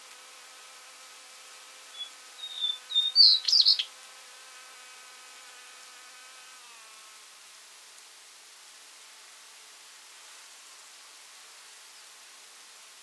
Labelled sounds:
White-bellied Redstart (Luscinia phaenicuroides)
- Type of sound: song